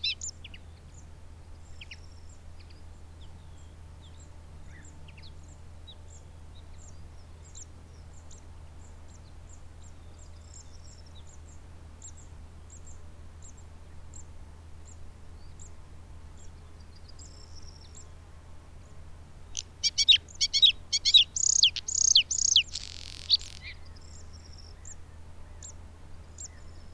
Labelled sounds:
Bluethroat (Luscinia svecica)
- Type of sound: song